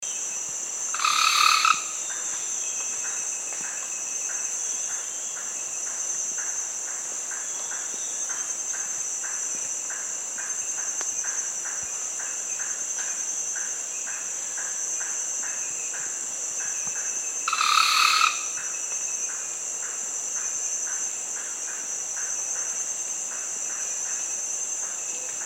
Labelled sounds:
Rufous-sided Broadbill (Smithornis rufolateralis)
- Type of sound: display flight
- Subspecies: rufolateralis
- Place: Ankasa NR, Ghana
- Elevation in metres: 100
- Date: 2016-04-10